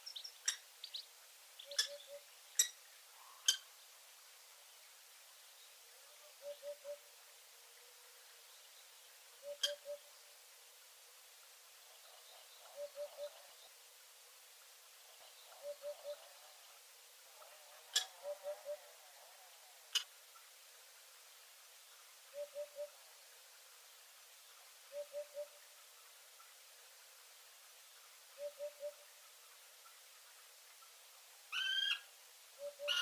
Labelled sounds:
Common Kestrel (Falco tinnunculus)